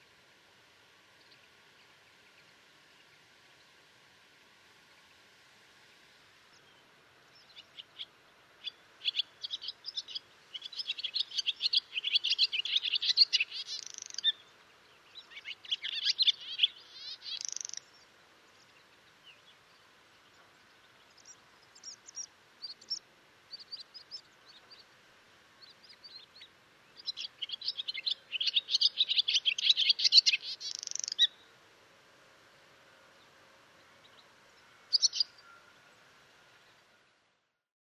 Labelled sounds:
Barn Swallow (Hirundo rustica)